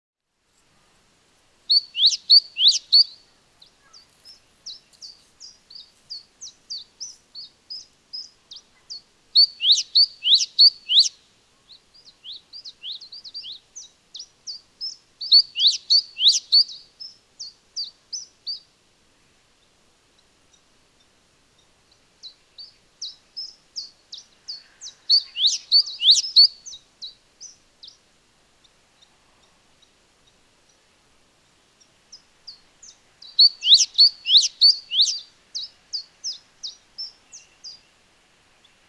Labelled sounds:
Cinereous Tit (Parus cinereus)
- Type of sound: song
- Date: 2019-07-01 12:02